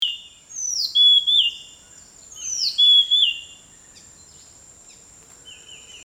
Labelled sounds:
White-breasted Wood Wren (Henicorhina leucosticta)
- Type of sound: song
- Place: Pipeline road - begin, Panama
- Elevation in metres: 70
- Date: 2013-04-24 07:30
- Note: different short variation of the song